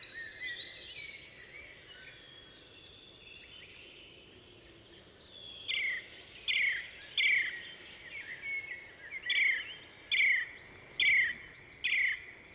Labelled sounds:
Song Thrush (Turdus philomelos)
- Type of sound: song